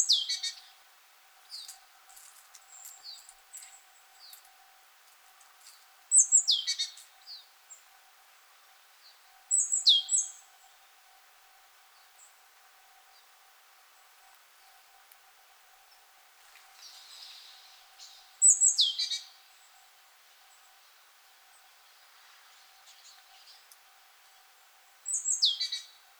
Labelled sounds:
Great Tit (Parus major)